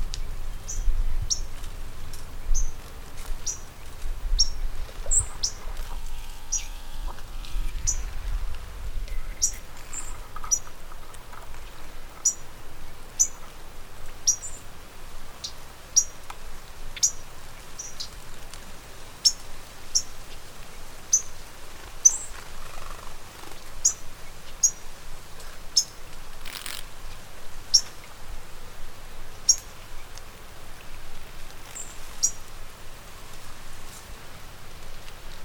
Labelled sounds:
White-crowned Sparrow (Zonotrichia leucophrys)
- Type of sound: call